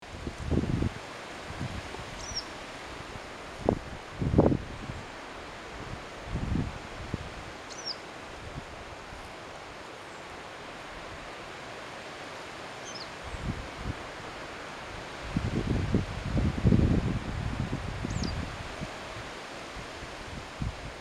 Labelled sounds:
Western Yellow Wagtail (Motacilla flava)
- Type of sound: song
- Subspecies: flava
- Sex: male
- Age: adult
- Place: Toky, Pidvolochys'kyi district, Ternopil's'ka oblast, Ukraine
- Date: 2022-05-15 16:51